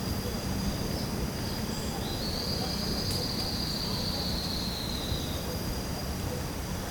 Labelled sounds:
Grey Elaenia (Myiopagis caniceps)
- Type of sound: song
- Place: Parque Provincial Araucaria, San Pedro, Misiones, Argentina
- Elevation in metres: 550
- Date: 2019-03-25 18:30